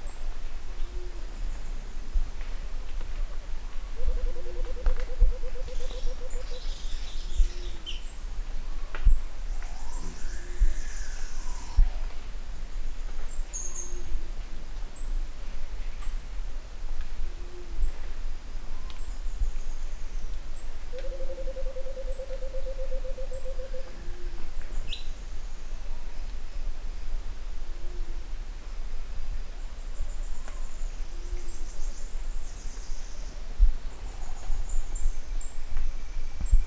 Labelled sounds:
Red-headed Barbet (Eubucco bourcierii)
- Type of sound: song